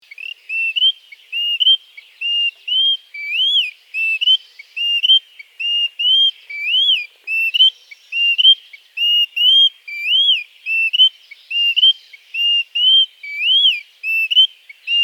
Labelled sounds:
Greater Pewee (Contopus pertinax)
- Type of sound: dawn song
- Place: Reef Campground, Carr Canyon, Cochise Co., Arizona, United States
- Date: 2009-05-21 05:30